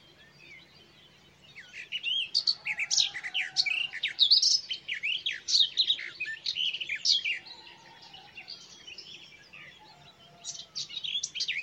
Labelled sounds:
Garden Warbler (Sylvia borin)
- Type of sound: song